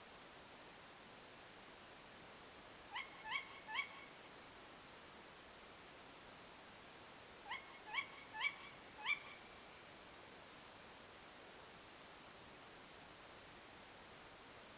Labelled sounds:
Tawny Owl (Strix aluco)